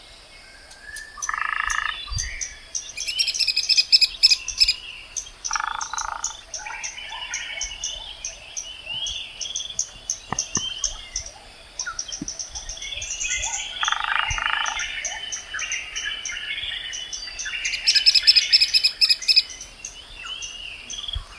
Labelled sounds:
Grey-capped Pygmy Woodpecker (Yungipicus canicapillus)
- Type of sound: song
- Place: Sri Pangnga National Park, Khura Buri District, Phang-nga, Thailand
- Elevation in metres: 280
- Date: 2020-03-21 08:00